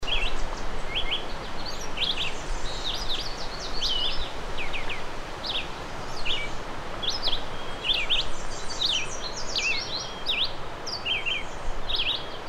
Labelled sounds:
Red-eyed Vireo (Vireo olivaceus)
- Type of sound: song
- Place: Mesa Trailhead, Boulder County, Colorado, United States
- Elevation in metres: 1700
- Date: 2015-06-09 05:25
- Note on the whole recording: Extended cut of bird singing 'fast song' before sunrise in cottonwood adjacent to fast-flowing Boulder Creek, on a breezy morning. Same individual as XC253543, but this sample has a bit less ambient noise in it. A bit